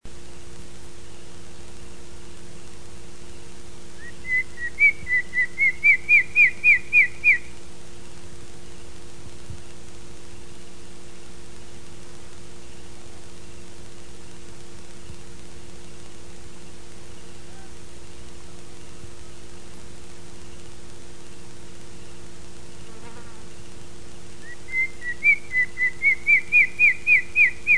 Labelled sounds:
White-browed Antpitta (Hylopezus ochroleucus)
- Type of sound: song
- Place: Araripe National Forest, Crato, Ceará State, Brazil
- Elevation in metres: 750
- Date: 2005-09-17